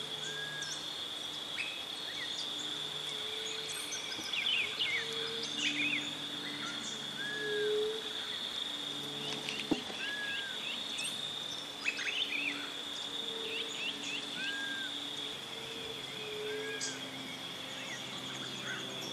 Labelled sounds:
Swainson's Flycatcher (Myiarchus swainsoni)
- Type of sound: call
- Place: Taquaral de Goiás, Taquaral de Goiás, Goiás, Brazil
- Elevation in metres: 750
- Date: 2023-08-17 7:44